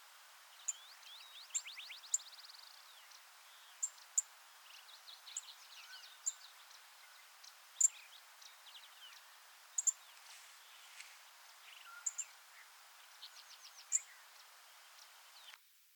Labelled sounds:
Lark Sparrow (Chondestes grammacus)